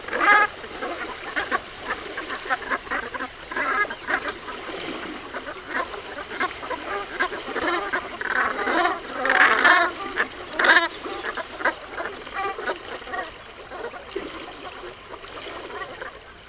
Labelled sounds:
Brant Goose (Branta bernicla)
- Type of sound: flight call
- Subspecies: bernicla
- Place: Oost, Oosterend, Texel, Noord-Holland, Netherlands
- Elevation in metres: 0
- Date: 2015-11-08